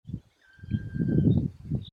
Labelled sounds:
Black Woodpecker (Dryocopus martius)
- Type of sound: song
- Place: Malesco, Provincia del Verbano-Cusio-Ossola, Piemonte, Italy
- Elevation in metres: 950
- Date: 2017-06-01 12:00